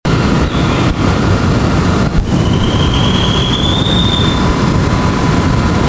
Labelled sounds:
Scale-crested Pygmy Tyrant (Lophotriccus pileatus)
- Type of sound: song
- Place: Finca Los Laureles, Cto. La Iberia, Tuluá, Valle del Cauca, Colombia
- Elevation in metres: 1600
- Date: 2009-05-24 7:00